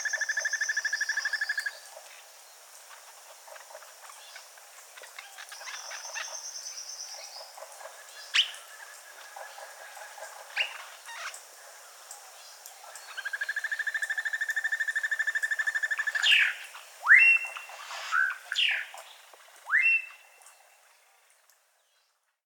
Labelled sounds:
White-necked Puffbird (Notharchus hyperrhynchus)
- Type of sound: song